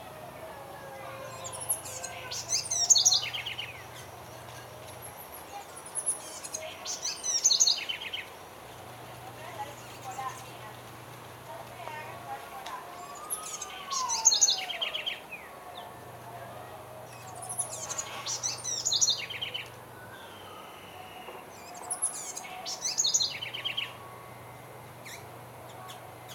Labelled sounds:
House Wren (Troglodytes aedon)
- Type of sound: song
- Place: Ayampe, Manabí, Ecuador
- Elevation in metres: 0
- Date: 2021-12-18 11:00